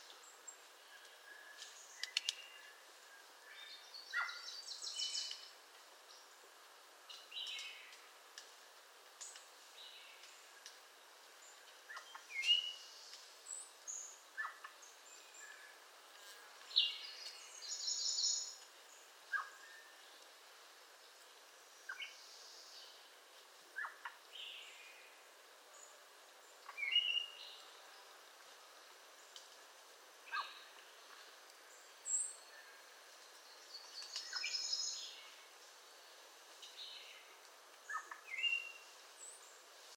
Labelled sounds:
Blue Mockingbird (Melanotis caerulescens)